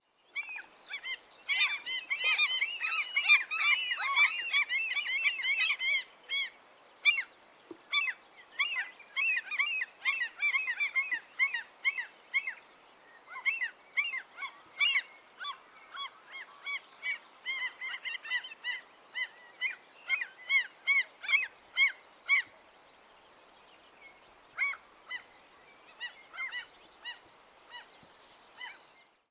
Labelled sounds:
Common Gull (Larus canus)
- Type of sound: call
- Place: Matsalu National Park, Ridala Parish, Läänemaa, Estonia
- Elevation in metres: 0
- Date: 2021-05-18 10:00